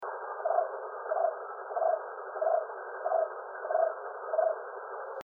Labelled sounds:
Scarlet-crowned Barbet (Capito aurovirens)
- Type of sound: song
- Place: Finca San Jorge, Morelia/Caquetá, Colombia
- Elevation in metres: 240
- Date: 2020-04-15 08:30